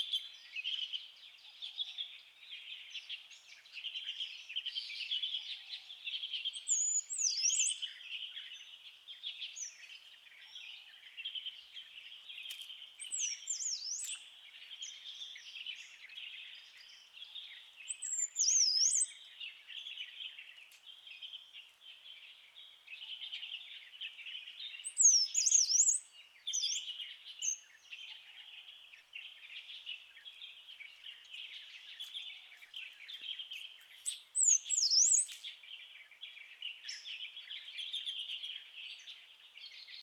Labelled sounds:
Yellow-browed Warbler (Phylloscopus inornatus)